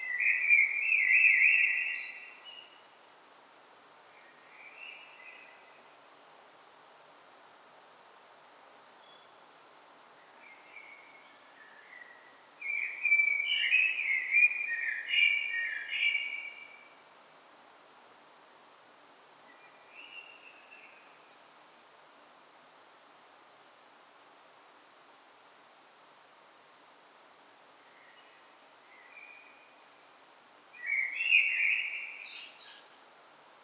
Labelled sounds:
Common Blackbird (Turdus merula)
- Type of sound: song